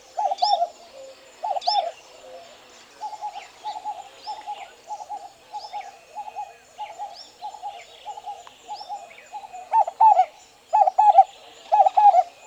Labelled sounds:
Vinaceous Dove (Streptopelia vinacea)
- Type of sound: song